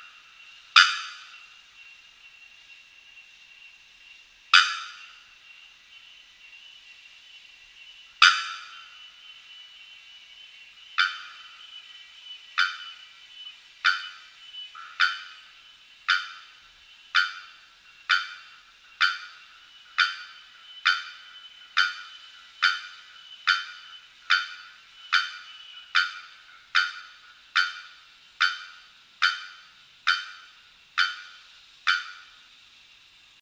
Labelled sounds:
Bearded Bellbird (Procnias averano)
- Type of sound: song